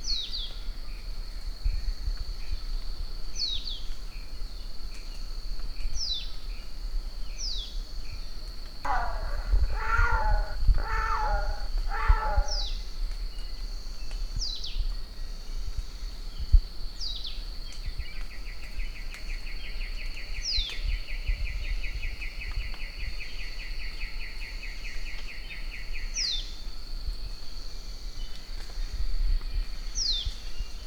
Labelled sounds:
Vogelkop Bowerbird (Amblyornis inornata)